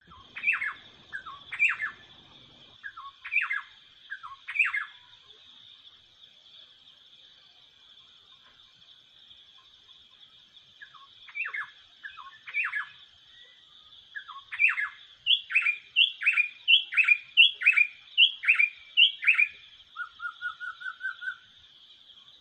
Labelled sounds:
Rüppell's Robin-Chat (Cossypha semirufa)
- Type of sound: imitation, song
- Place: Mandegee farm, oloitoktok, Kenya
- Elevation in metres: 1500
- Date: 2020-10-08 18:34